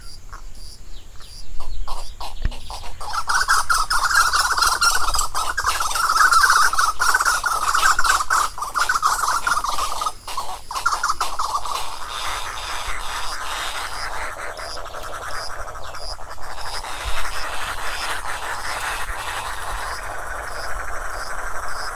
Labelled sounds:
Greater Ani (Crotophaga major)
- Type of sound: alarm call, call, flight call, song, subsong
- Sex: female, male
- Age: adult, juvenile
- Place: Goiânia, Goiânia, Goiás, Brazil
- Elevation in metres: 800
- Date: 2022-03-31 04:30